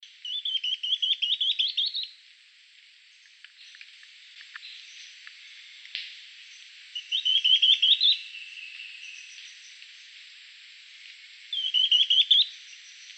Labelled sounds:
Wedge-billed Woodcreeper (Glyphorynchus spirurus)
- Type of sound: song
- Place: Allpahuayo-Mishana Reserve, Loreto, Peru
- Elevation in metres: 130
- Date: 2015-05-30 08:00